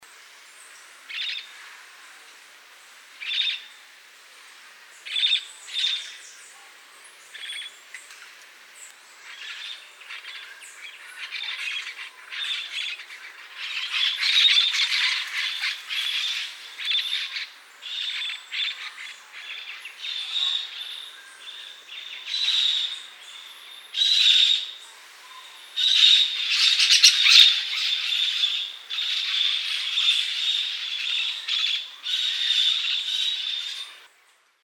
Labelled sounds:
Brown-backed Parrotlet (Touit melanonotus)
- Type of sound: call
- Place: Ubatuba, SP. Praia Vermelha do Sul, Brazil
- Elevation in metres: 5
- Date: 2009-02-24 10:14
- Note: Well wooded condominium beside the sea. Sounds of a flock of about 40 birds which spent several hours in the trees near our house during the heat of the day. They were resting, not feeding